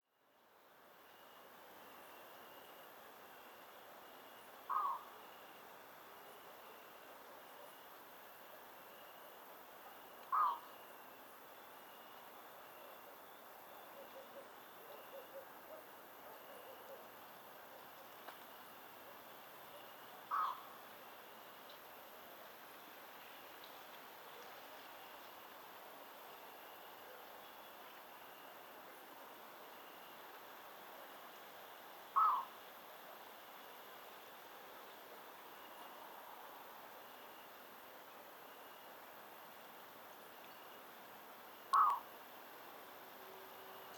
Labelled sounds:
Eurasian Bittern (Botaurus stellaris)
- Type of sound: nocturnal flight call
- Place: Sakhalvasho, Adjara, Georgia
- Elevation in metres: 340
- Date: 2021-10-13 19:12